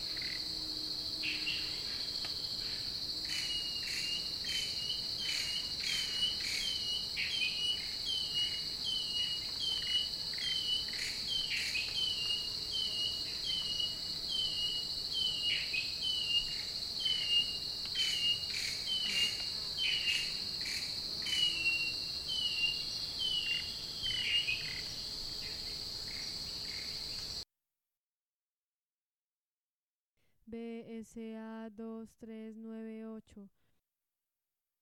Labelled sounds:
Cinereous Mourner (Laniocera hypopyrra)